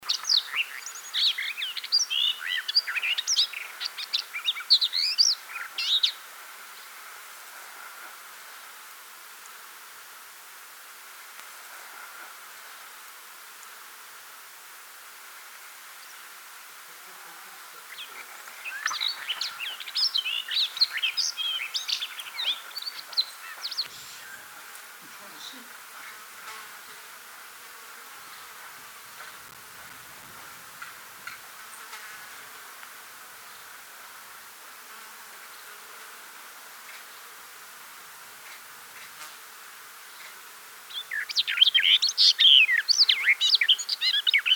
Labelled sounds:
Barred Warbler (Curruca nisoria)
- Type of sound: song
- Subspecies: merzbacheri
- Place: Gobi Gurvansaikhan National Park, Khankhongor, Umnugovi, Mongolia
- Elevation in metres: 2300
- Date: 2018-06-10 16:25